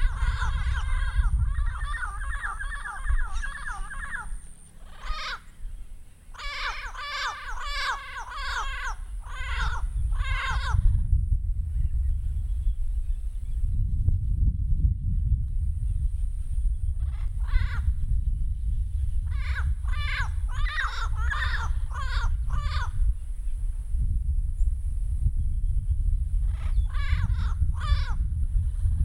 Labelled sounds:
Yellow-naped Amazon (Amazona auropalliata)
- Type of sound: masl approx song